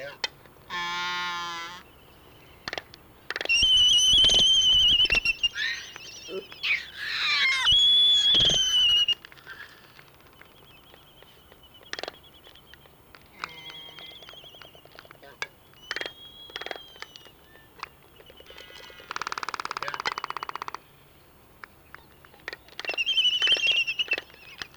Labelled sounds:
Laysan Albatross (Phoebastria immutabilis)